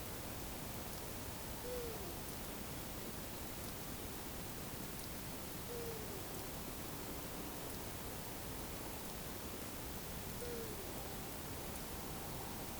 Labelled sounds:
Long-eared Owl (Asio otus)
- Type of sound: song
- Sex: female
- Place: Chavenay, Yvelines, Île-de-France, France
- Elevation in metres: 80
- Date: 2020-04-03 03:00